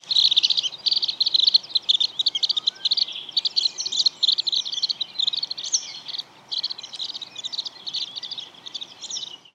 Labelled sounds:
Temminck's Stint (Calidris temminckii)
- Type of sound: flight call
- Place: Lillskärsudden, Västerbottens län, Sweden
- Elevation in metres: 0
- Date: 2023-05-16 07:30
- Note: SNR 20dB (ISO/ITU)